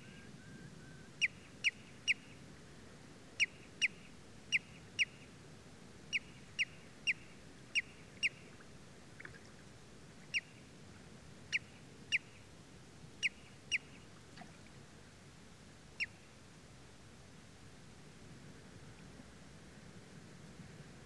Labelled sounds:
Common Redshank (Tringa totanus)
- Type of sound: alarm call